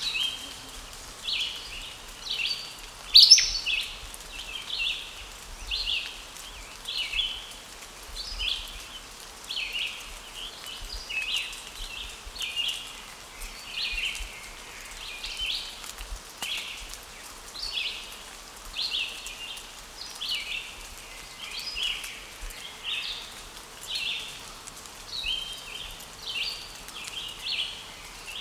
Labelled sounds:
Acadian Flycatcher (Empidonax virescens)
- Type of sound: song